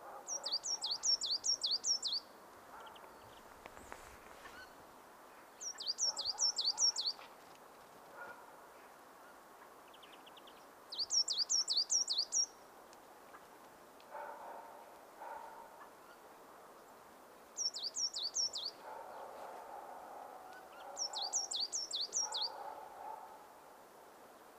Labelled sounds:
Coal Tit (Periparus ater)
- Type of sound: song